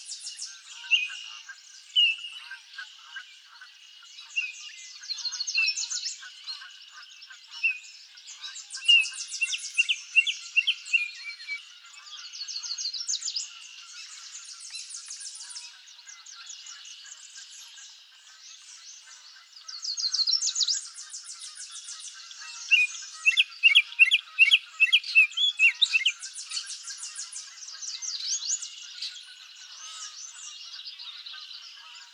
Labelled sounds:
Baltimore Oriole (Icterus galbula)
- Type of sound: subsong